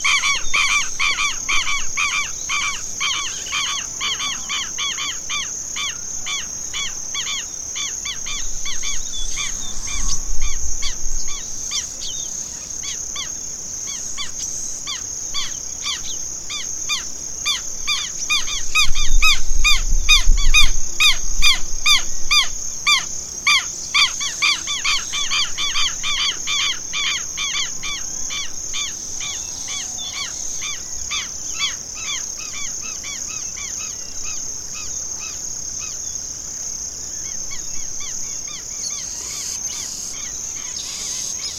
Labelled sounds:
Southern Lapwing (Vanellus chilensis)
- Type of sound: alarm call
- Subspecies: lampronotus
- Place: Paragominas, PA, Brazil, Bacia 274
- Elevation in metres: 274
- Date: 2011-05-28 06:42